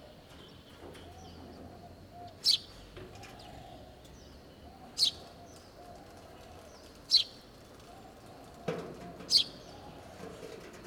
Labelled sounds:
Eurasian Tree Sparrow (Passer montanus)
- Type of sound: call